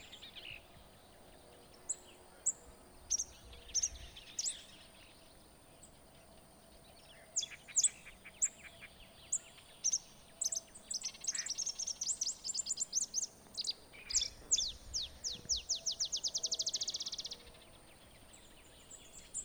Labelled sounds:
Botteri's Sparrow (Peucaea botterii)
- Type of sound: song